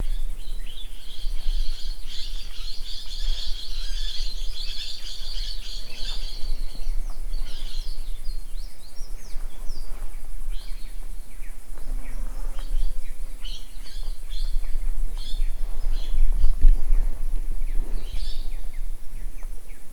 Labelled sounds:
Rusty-faced Parrot (Hapalopsittaca amazonina)
- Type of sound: song
- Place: Finca La Labrandera, Soatá, Boyacá, Colombia
- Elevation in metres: 3000
- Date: 2019-05-04 5:55